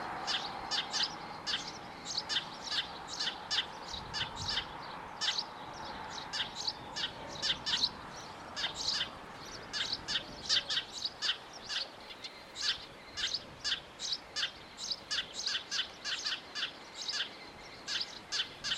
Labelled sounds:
Eurasian Tree Sparrow (Passer montanus)
- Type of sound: alarm call
- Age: adult
- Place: Mont Saint-Michel, Manche, Normandie, France
- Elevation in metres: 0
- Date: 2022-06-27 14:20